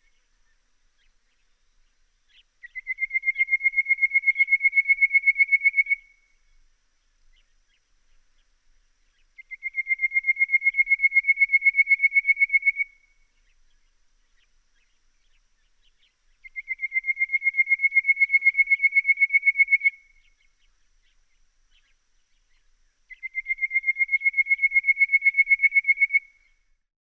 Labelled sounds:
Chestnut Quail-thrush (Cinclosoma castanotum)
- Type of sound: song